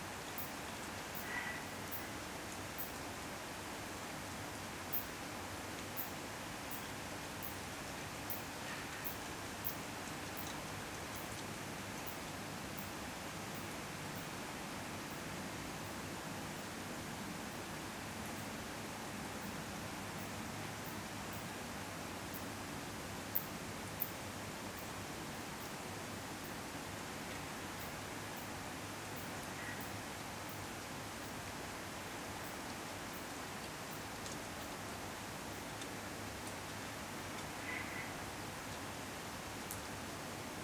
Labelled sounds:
Grey Heron (Ardea cinerea)
- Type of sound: nocturnal flight call